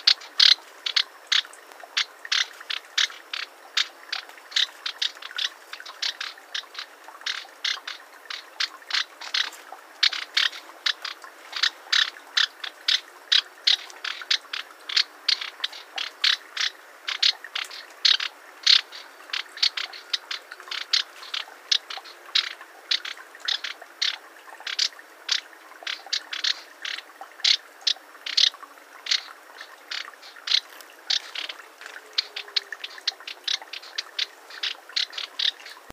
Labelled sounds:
Azara's Spinetail (Synallaxis azarae)
- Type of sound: call